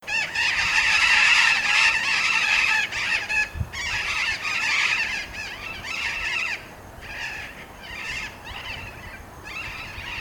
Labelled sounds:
Blue-winged Macaw (Primolius maracana)
- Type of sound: flight call, song
- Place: Doutor Pedrinho, Santa Catarina, Brazil
- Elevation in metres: 550
- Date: 2014-03-26 15:27
- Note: Bunch with 25 individuals